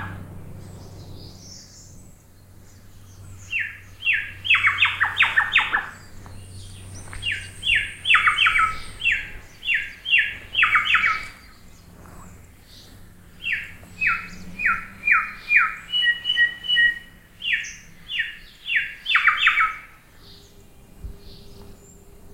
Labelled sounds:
Bare-throated Whistler (Pachycephala nudigula)
- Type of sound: song